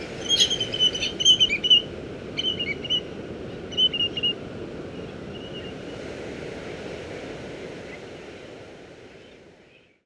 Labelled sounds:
Wandering Tattler (Tringa incana)
- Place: Hikueru, Îles Tuamotu, Îles Tuamotu-Gambier, France
- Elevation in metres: -150
- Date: 2021-01-25 16:00